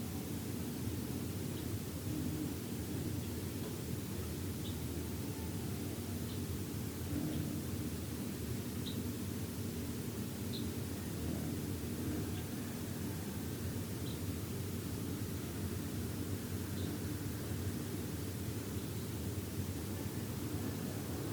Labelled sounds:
Ortolan Bunting (Emberiza hortulana)